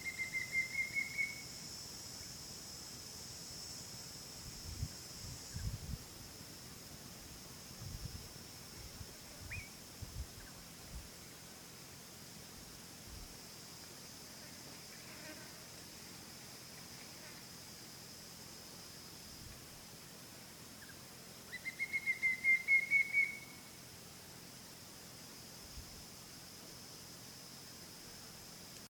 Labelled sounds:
Pallid Cuckoo (Cacomantis pallidus)
- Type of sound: call
- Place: Waterbank, Western Australia, Australia
- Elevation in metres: 110
- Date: 2013-10-19 09:12
- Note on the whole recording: Several call types, unusual rising call at beginning, several single note calls, and typical calls near end